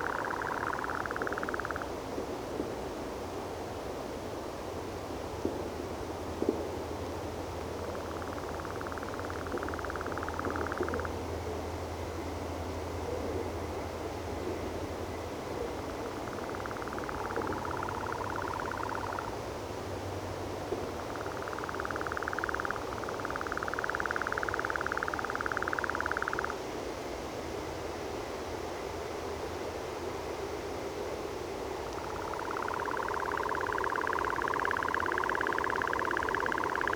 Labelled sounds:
European Nightjar (Caprimulgus europaeus)